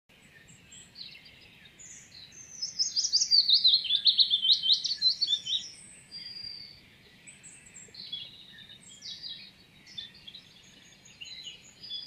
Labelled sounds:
Willow Warbler (Phylloscopus trochilus)
- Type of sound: song
- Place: Brandenburg (near Spreenhagen), Brandenburg, Germany
- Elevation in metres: 40
- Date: 2017-07-02 04:28